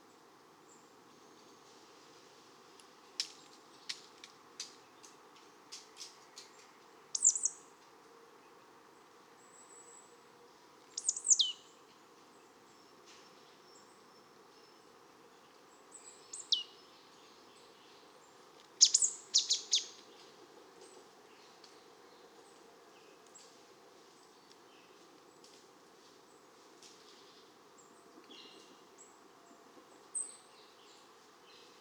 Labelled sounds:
Marsh Tit (Poecile palustris)